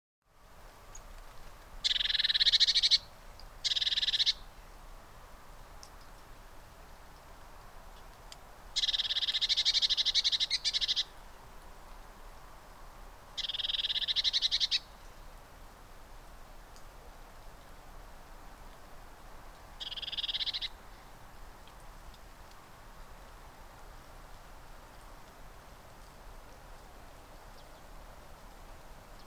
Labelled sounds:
Eurasian Blue Tit (Cyanistes caeruleus)
- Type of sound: call
- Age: adult
- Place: Działdowo, działdowski, Warmińsko-Mazurskie, Poland
- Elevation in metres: 150
- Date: 2020-10-24 08:30